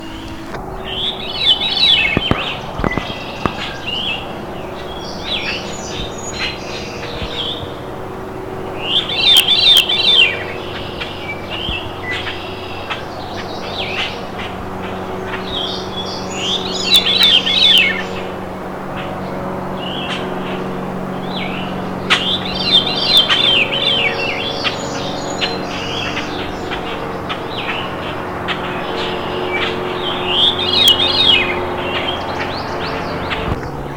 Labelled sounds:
Veery (Catharus fuscescens)
- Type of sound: song
- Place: Michigan, Waterloo SRA, United States
- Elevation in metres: 280
- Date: 2007-07-06
- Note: Traffic noise in background